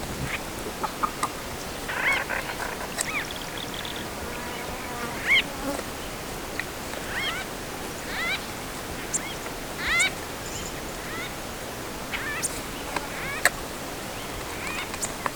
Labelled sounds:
White-fronted Bee-eater (Merops bullockoides)
- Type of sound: call
- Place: Kilombero river (sailing on the river), near Ifakara bridge, Ulanga, Morogoro Region, Tanzania
- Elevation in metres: 245
- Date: 2019-06-29 13:54